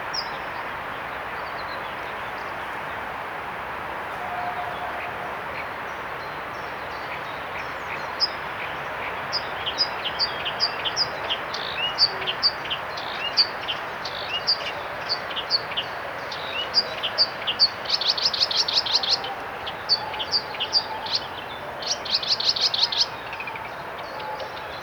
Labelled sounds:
Blyth's Reed Warbler (Acrocephalus dumetorum)
- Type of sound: song